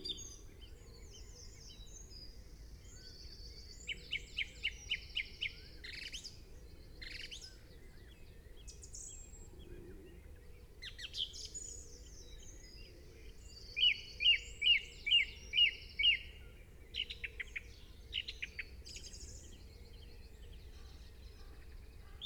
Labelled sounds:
Song Thrush (Turdus philomelos)
- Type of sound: song